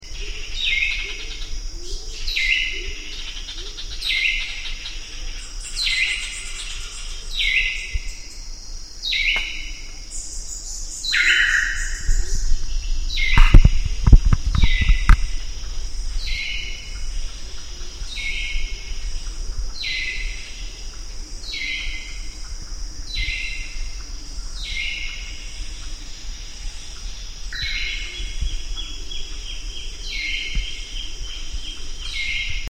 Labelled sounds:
Greater Melampitta (Megalampitta gigantea)
- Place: FakFak Mountains, Papua, Indonesia
- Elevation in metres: 900
- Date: 2009-06-26